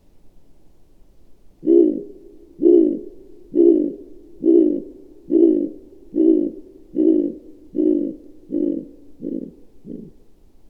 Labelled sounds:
Great Grey Owl (Strix nebulosa)
- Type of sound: song